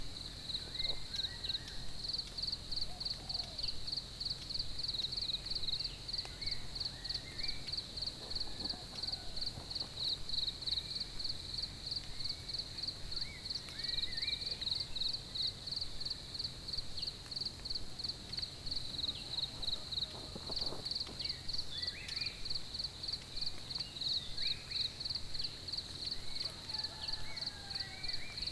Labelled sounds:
Abbott's Babbler (Malacocincla abbotti)
- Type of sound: song
- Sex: male
- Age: adult
- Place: Protection forest, first point count on forest edge, Laos university demostration forest, Vientiane Prefecture, Laos
- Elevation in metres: 240
- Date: 2018-11-05 07:30
- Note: The fifth cut of the male as XC560432